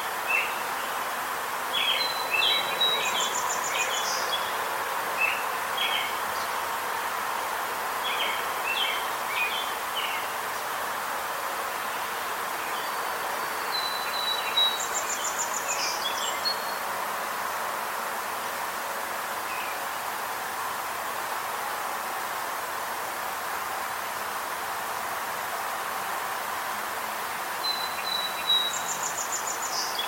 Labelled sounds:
Song Sparrow (Melospiza melodia)
- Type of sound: song